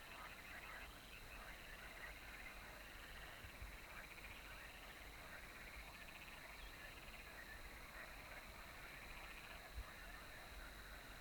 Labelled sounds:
Baillon's Crake (Zapornia pusilla)
- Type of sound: song